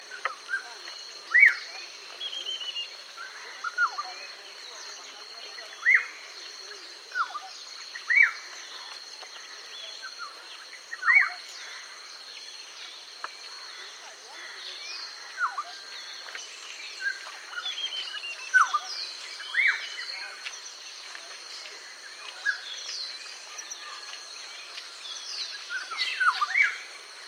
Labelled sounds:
Black-headed Oriole (Oriolus larvatus)
- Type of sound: song
- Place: Livingstone Beach Resort, Bagamoyo, Pwani Region, Tanzania
- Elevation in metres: 10
- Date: 2018-12-14 06:00
- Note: Thanks to James Bradley for certain ID!